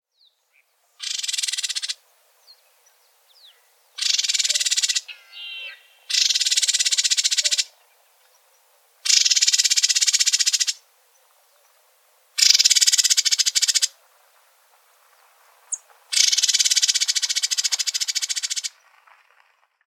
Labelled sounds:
White-browed Scrub Robin (Cercotrichas leucophrys)
- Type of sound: call
- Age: adult
- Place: City of Matlosana (near Klerksdorp), Southern DC, North West, South Africa
- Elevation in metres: 1400
- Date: 2021-06-19 07:00
- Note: Calling from well developed mixed thornveld against steep rocky hill. This is call often heard early morning or late afternoon. Scratchy noise at the end is farm worker riding past on bicycle